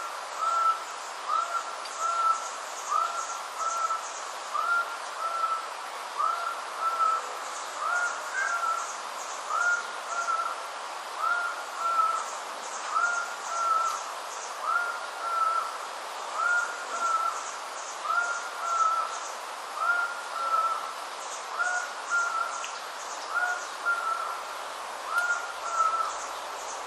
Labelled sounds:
Laughing Falcon (Herpetotheres cachinnans)
- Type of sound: song